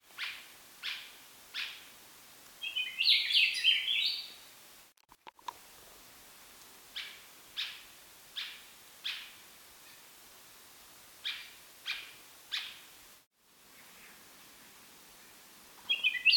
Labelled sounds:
Akiapolaau (Hemignathus wilsoni)
- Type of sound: song
- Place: Kipuka Ahiu, Powerline Road, Station 26-1, Hawaii County, Hawaii, United States
- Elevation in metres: 1800
- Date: 2018-07-09 13:46